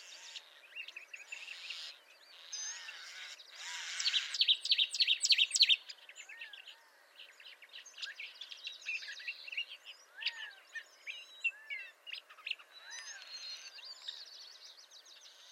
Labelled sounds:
Canyon Towhee (Melozone fusca)
- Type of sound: dawn song